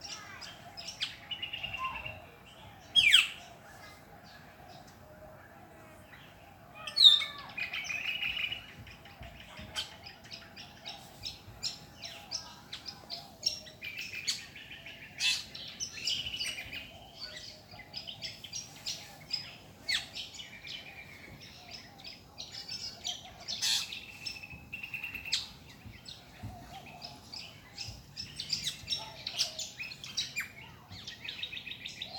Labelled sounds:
Australasian Figbird (Sphecotheres vieilloti)
- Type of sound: song